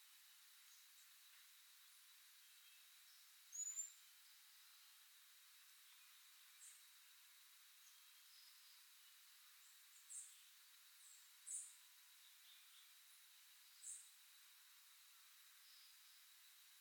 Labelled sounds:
Orange-breasted Fruiteater (Pipreola jucunda)
- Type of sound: call